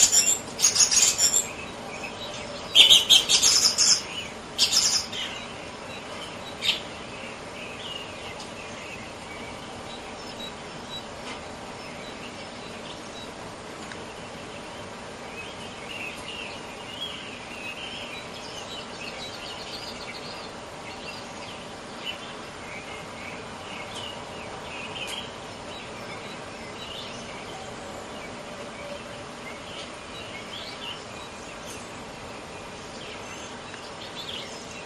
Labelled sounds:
Song Thrush (Turdus philomelos)
- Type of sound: song